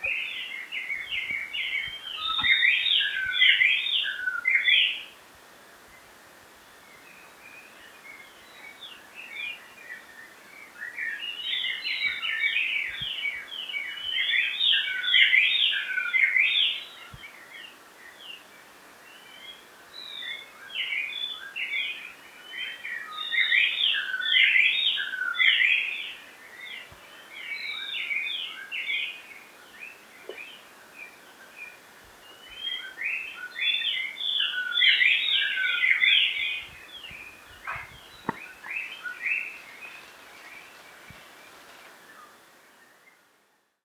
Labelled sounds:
White-browed Robin-Chat (Cossypha heuglini)
- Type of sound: call